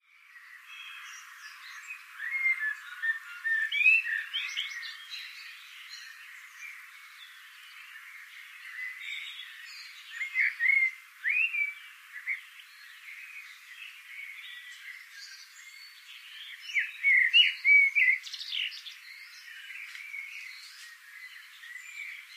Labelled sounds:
Common Blackbird (Turdus merula)
- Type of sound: song
- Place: Heide-Ruesdorf, Dithmarschen, Schleswig-Holstein, Germany
- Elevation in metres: 7
- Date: 2008-04-27 04:48
- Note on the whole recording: Song was trapped in my garden. Other Blackbird males answering